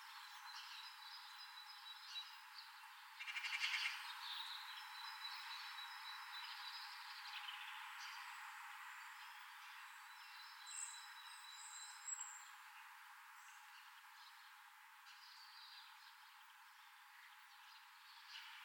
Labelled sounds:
Great Tit (Parus major)
- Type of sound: call